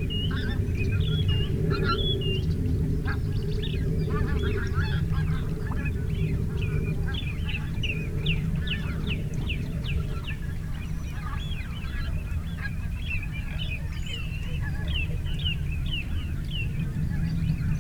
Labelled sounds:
Song Thrush (Turdus philomelos)
- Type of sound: song